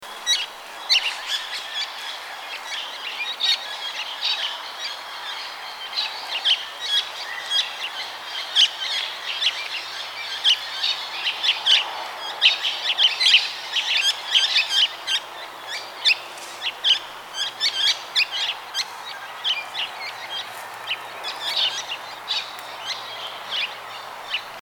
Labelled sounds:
White-browed Woodswallow (Artamus superciliosus)
- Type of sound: flight call
- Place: Mt Ida, Heathcote, Greater Bendigo City, Victoria, Australia
- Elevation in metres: 360
- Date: 2015-10-16 08:07